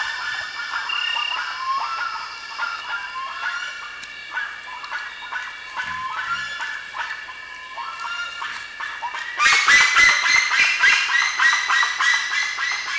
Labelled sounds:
Cauca Guan (Penelope perspicax)
- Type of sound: alarm call